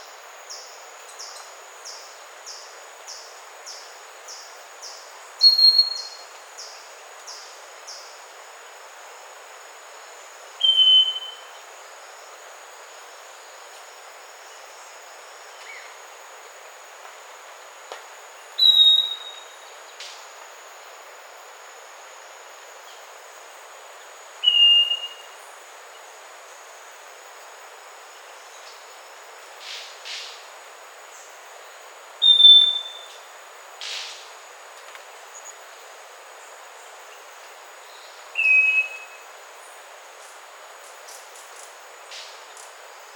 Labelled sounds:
Southern Nightingale-Wren (Microcerculus marginatus)
- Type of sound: song